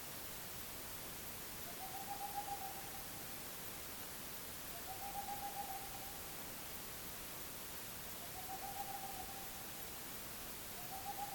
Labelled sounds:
Boreal Owl (Aegolius funereus)